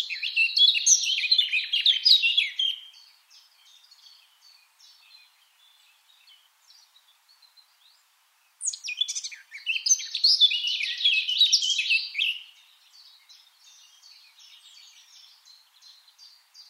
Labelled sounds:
Eurasian Blackcap (Sylvia atricapilla)
- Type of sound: song